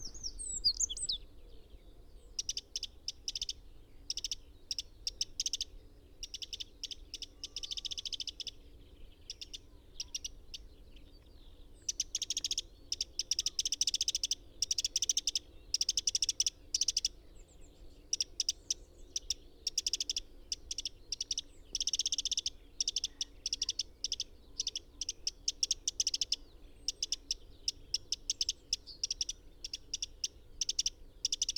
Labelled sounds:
Eurasian Wren (Troglodytes troglodytes)
- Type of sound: call, song
- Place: Ryedale District (near West Heslerton), North Yorkshire, England, United Kingdom
- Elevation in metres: 170
- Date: 2017-04-09 08:11